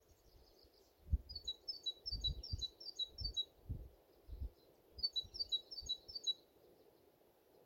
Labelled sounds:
Great Tit (Parus major)
- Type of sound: song
- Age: adult
- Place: Casali del Manco, Provincia di Cosenza, Calabria, Italy
- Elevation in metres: 1400
- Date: 2021-04-09 10:17